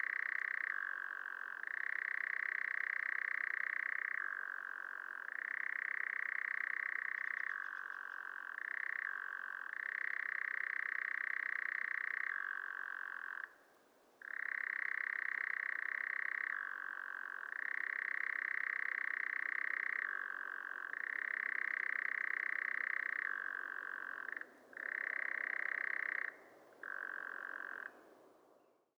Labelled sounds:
European Nightjar (Caprimulgus europaeus)